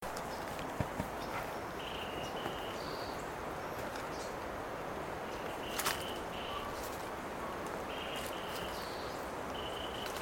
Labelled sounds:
Bronze-green Euphonia (Euphonia mesochrysa)
- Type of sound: song
- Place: Inspección de Mambita, Ubalá, Cundinamarca, Colombia
- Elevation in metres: 1100
- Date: 2015-10-09 14:30